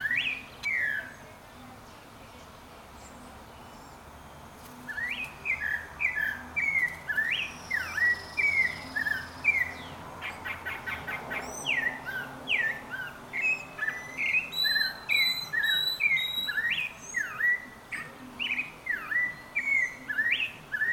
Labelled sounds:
Clay-colored Thrush (Turdus grayi)
- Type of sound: song
- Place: Belmopan, Cayo District, Belize
- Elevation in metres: 70
- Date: 2022-04-14 06:30